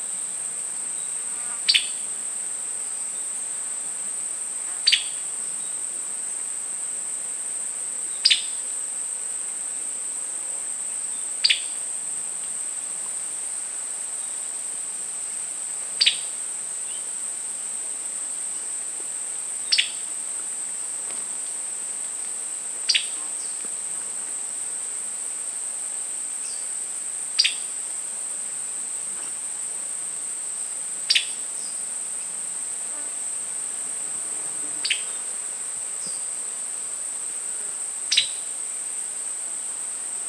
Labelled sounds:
Summer Tanager (Piranga rubra)
- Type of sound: call